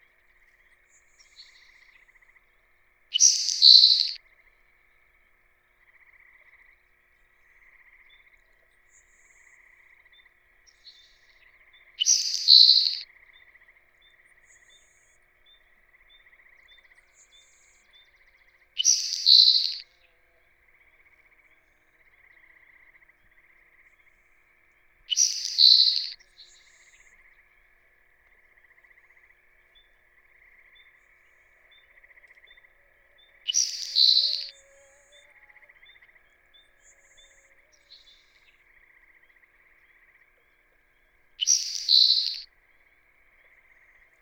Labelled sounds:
Nelson's Sparrow (Ammospiza nelsoni)
- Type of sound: song